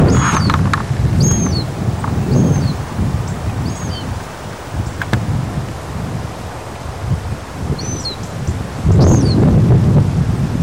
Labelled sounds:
Western Marsh Harrier (Circus aeruginosus)
- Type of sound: call
- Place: Riserva Statale Le Cesine, Lecce, Puglia, Italy
- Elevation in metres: 0
- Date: 2014-11-02 11:30
- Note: 1 male and two female in flight